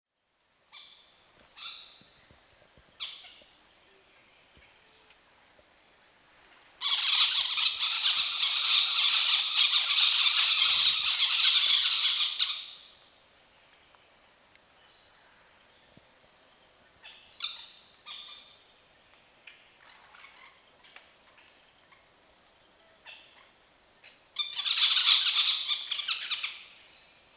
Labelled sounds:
Ochre-marked Parakeet (Pyrrhura cruentata)
- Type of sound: alarm call, call, flight call
- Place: Camacan, Bahia, Brazil
- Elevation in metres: 360
- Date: 2017-05-02 08:00